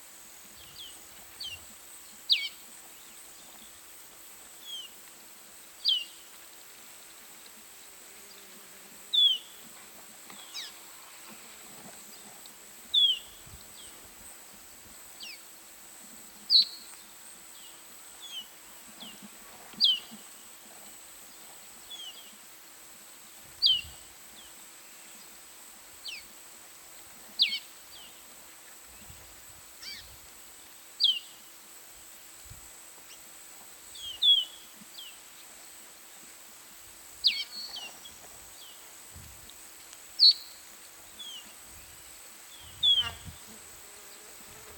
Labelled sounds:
Plumbeous Seedeater (Sporophila plumbea)
- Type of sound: song